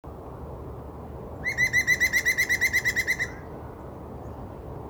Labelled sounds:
Iberian Green Woodpecker (Picus sharpei)
- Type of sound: song
- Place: Parc De La Llacuna (near Montcada i Reixac), Barcelona, Catalunya, Spain
- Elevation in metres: 60
- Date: 2019-03-01 08:30